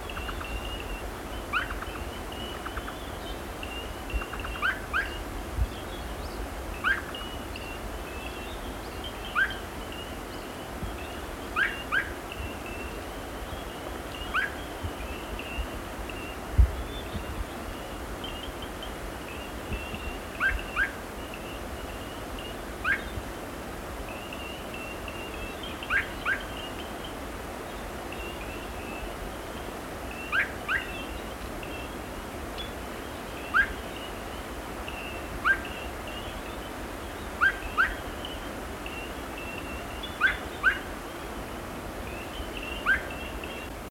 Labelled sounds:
Blackish Tapaculo (Scytalopus latrans)